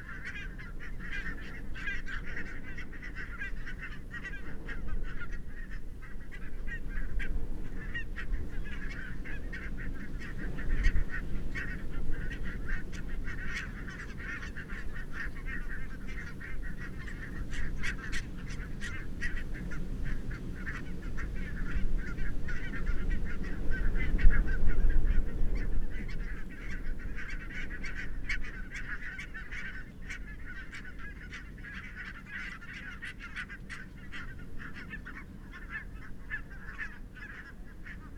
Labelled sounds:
Barnacle Goose (Branta leucopsis)